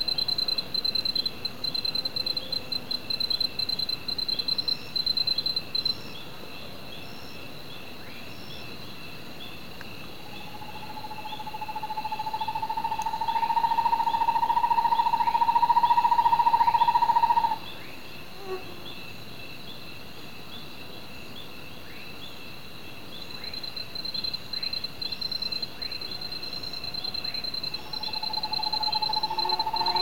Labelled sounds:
Buff-fronted Owl (Aegolius harrisii)
- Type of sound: song